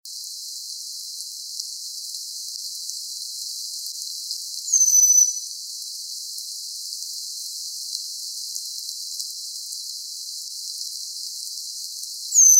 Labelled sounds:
Blue Whistling Thrush (Myophonus caeruleus)
- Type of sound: call
- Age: adult
- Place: ASEAN Sculpture Garden (Fort Canning Park), Singapore
- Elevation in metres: 30
- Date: 2019-12-17 18:00